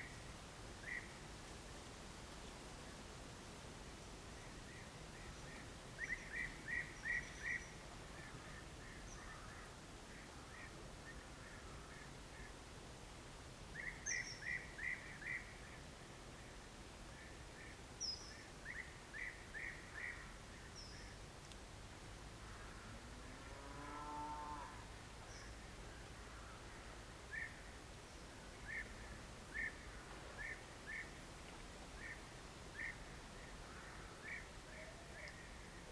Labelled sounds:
European Bee-eater (Merops apiaster)
- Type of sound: flight call